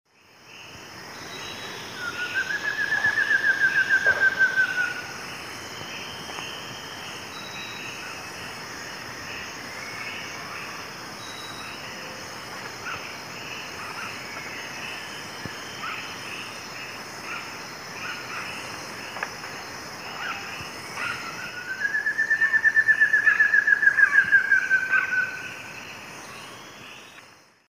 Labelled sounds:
Buff-throated Woodcreeper (Xiphorhynchus guttatus)
- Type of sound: song
- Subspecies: guttatoides
- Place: Orellana: Laguna Añangu ('Napo Wildlife Center'), s-bank Río Napo, Ecuador
- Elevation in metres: 235
- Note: Moore et al. 2013: Bird Sounds of Ecuador DVD. At dawn. Edited